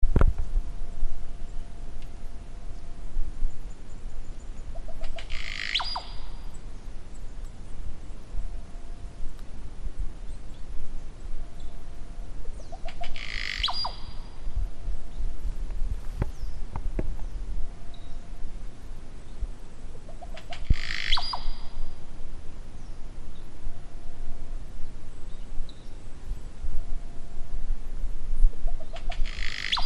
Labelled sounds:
Dusky-green Oropendola (Psarocolius atrovirens)
- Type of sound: song
- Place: Bosque Shollet, Villa Rica-Oxapampa Road, Pasco, Peru
- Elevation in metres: 2400
- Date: 2013-06-27 8:15